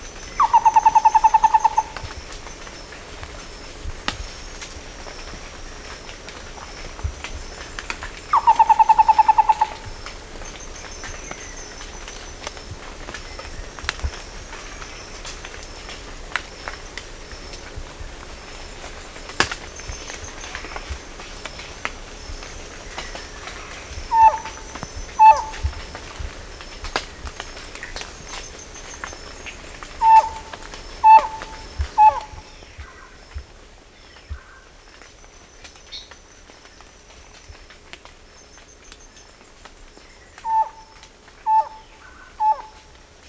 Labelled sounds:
Amazonian Antpitta (Hylopezus berlepschi)
- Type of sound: song
- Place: Noel Kempff Mercado National Park, Lago Caiman, Bolivia
- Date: 2002-12-09 06:31
- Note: Perch height 1 m. Distance to mike: 12 m. series of alarm vocalisations followed by loudsong. Habitat: Evergreen lowland forest, Cocha side: marshy areas fringing ox-bow lakes, Secondary growth. Ref: NKM14A227